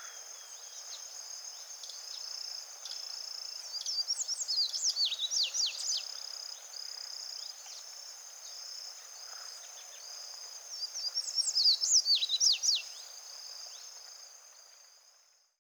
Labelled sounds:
Yellow-bellied Seedeater (Sporophila nigricollis)
- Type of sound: song